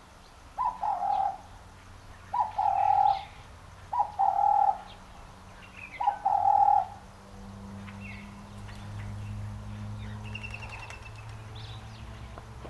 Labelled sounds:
Ring-necked Dove (Streptopelia capicola)
- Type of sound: call